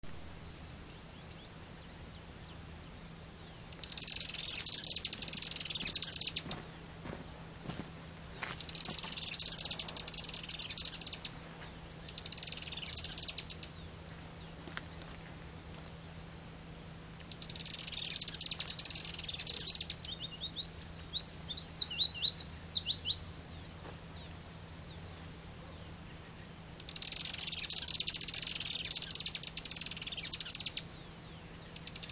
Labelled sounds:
Superciliaried Hemispingus (Thlypopsis superciliaris)
- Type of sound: song
- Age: adult
- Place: Belmira, Antioquia, Colombia
- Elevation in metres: 2700
- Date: 2021-08-19 06:35